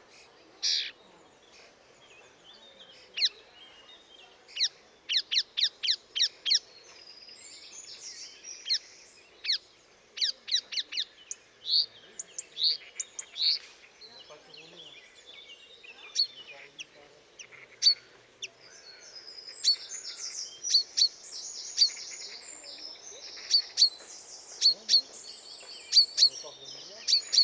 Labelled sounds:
Marsh Warbler (Acrocephalus palustris)
- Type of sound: song